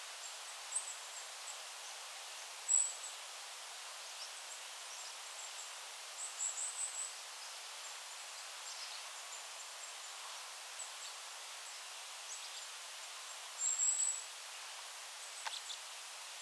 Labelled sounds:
Goldcrest (Regulus regulus)